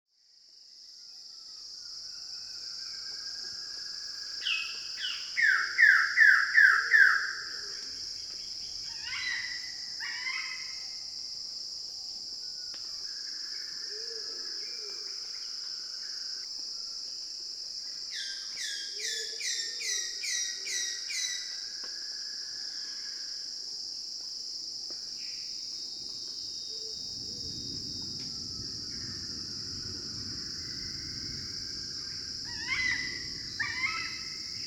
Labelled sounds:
Wilson's Bird-of-paradise (Diphyllodes respublica)
- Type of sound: song
- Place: Waigeo, Raja Ampat Islands, West Papua, Indonesia
- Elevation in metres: 750
- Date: 2014-12-27 07:50